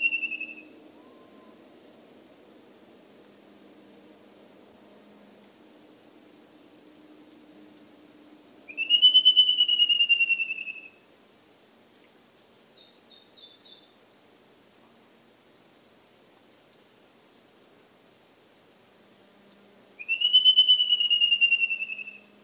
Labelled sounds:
Slaty-crowned Antpitta (Grallaricula nana)